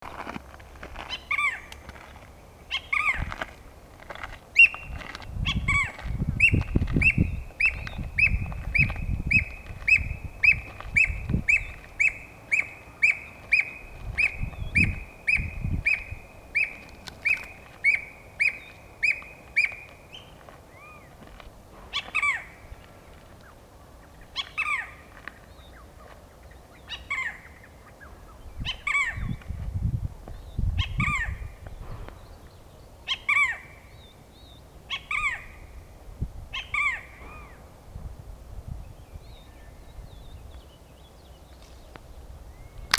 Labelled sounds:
Squirrel Cuckoo (Piaya cayana)
- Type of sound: call, song
- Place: Vieja Carretera a Támara, Departamento de Francisco Morazán, Honduras
- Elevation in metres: 1500
- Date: 2018-04-21 09:30